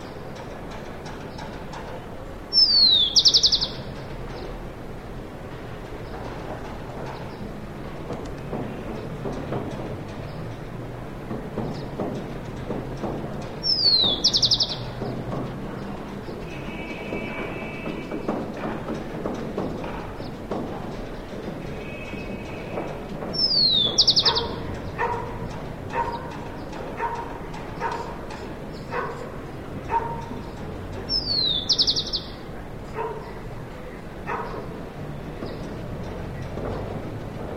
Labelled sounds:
Rufous-collared Sparrow (Zonotrichia capensis)
- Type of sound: song